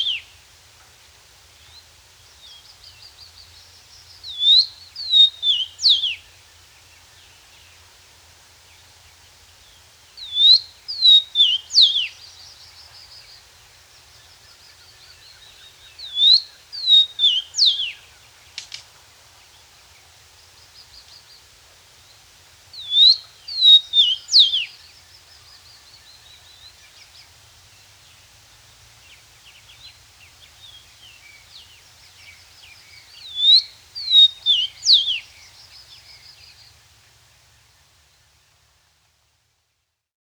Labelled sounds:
Vermilion Cardinal (Cardinalis phoeniceus)
- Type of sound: song